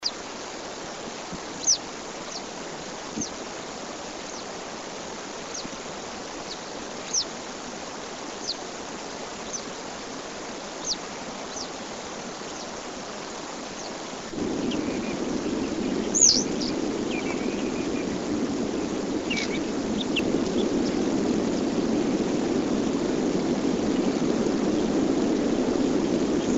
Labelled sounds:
Western Yellow Wagtail (Motacilla flava)
- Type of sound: flight call
- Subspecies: iberiae
- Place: Ouad Sousse, Morocco
- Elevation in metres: 0
- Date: 2008-09-13
- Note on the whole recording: Three birds flying in short flights around the estuary